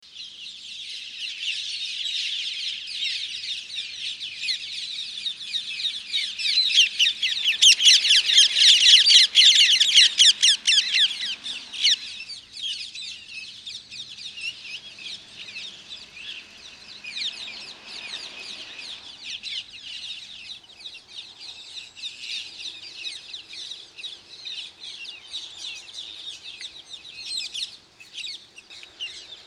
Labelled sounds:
Rose-ringed Parakeet (Psittacula krameri)
- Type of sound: call
- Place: Bakersfield, Kern Co., California, United States
- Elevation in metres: 120
- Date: 2014-09-02 06:30
- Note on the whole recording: natural vocalization; calls from a flock of at least 200 birds flying around and away from a roosting site (some palm trees around a shopping area) at dawn